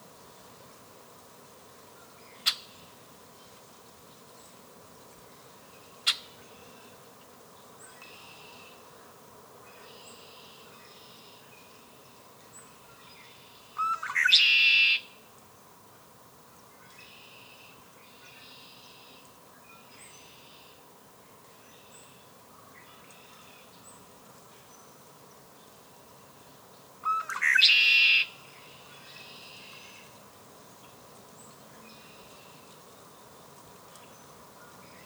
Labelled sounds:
Red-winged Blackbird (Agelaius phoeniceus)
- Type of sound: call